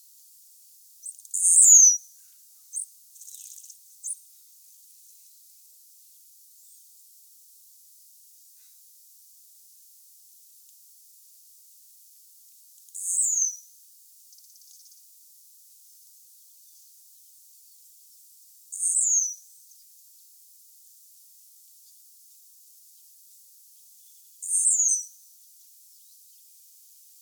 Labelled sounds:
Blue-black Grassquit (Volatinia jacarina)
- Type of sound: song
- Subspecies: splendens
- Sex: male
- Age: adult
- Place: Tres de Mayo, Emiliano Zapata, Morelos, Mexico
- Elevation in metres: 1500
- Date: 2020-07-26 08:00